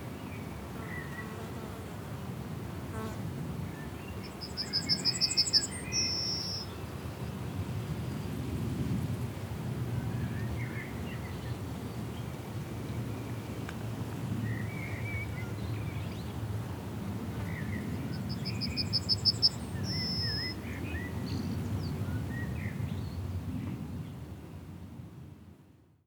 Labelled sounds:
Yellowhammer (Emberiza citrinella)
- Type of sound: song